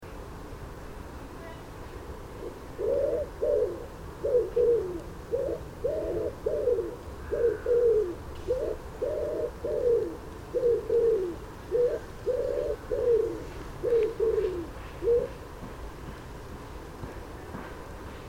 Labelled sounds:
Common Wood Pigeon (Columba palumbus)
- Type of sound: song
- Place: Arkadia park, Mokotow district, Warsaw, Poland
- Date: 2012-06-07 20:17